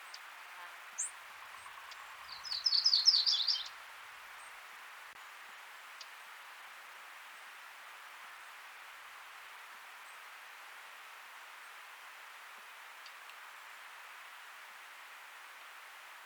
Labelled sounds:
Audubon's Warbler (Setophaga auduboni)
- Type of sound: call, song
- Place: Cameron Pass, Jackson County, Colorado, United States
- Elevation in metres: 3100
- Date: 2017-06-01 12:23
- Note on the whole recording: Natural vocalization singing from a pine